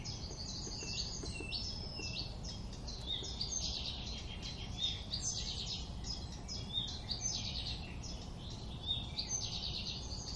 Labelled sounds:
Blyth's Reed Warbler (Acrocephalus dumetorum)
- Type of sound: imitation, song, mimicry/imitation
- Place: Region Hannover (near Langenhagen), Niedersachsen, Germany
- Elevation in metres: 50
- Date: 2021-06-24 05:16